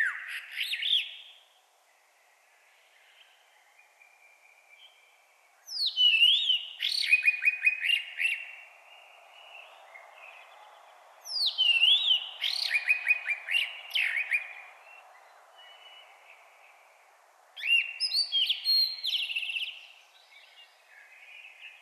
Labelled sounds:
Chinese Blackbird (Turdus mandarinus)